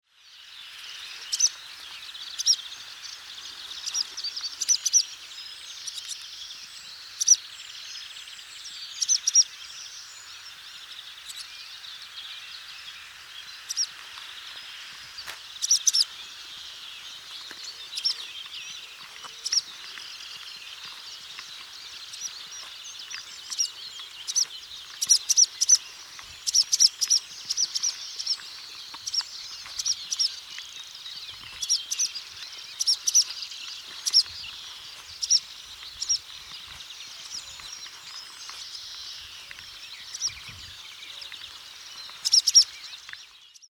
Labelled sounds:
Barn Swallow (Hirundo rustica)
- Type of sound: alarm call
- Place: Werkendam, Land van Altena, Noord-Brabant, Netherlands
- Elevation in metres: 0
- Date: 2019-06-16 08:30
- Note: 2adult alarmerend op hond